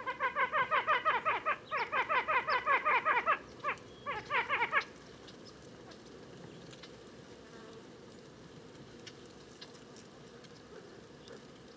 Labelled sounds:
Pied-billed Grebe (Podilymbus podiceps)